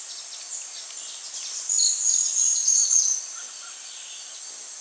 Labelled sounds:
Ochraceous Piculet (Picumnus limae)
- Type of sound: song
- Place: Rio Piauí, Pontes, Feliz Deserto, Alagoas, Brazil
- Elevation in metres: 20
- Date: 2024-01-20 5:36
- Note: DCB 881-11g